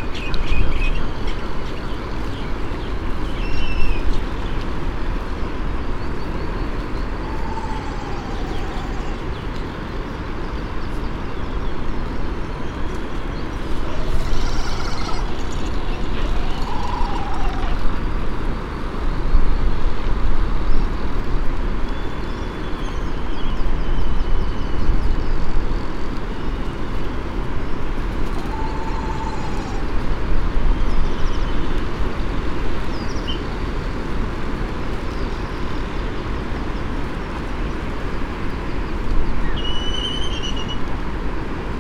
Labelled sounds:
Great Frigatebird (Fregata minor)